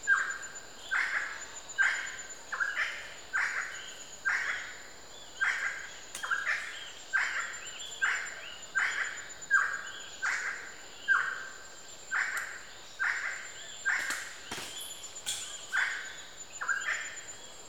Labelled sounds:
Helmeted Friarbird (Philemon buceroides)
- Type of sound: call